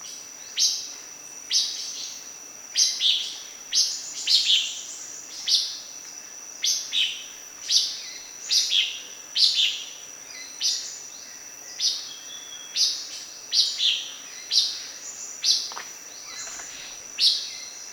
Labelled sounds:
Moustached Babbler (Malacopteron magnirostre)
- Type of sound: alarm call